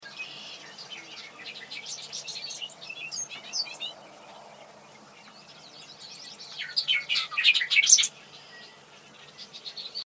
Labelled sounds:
Bobolink (Dolichonyx oryzivorus)
- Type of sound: song
- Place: Riverton Township (near Glyndon), Clay County, Minnesota, United States
- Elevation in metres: 300
- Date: 2021-05-16 10:30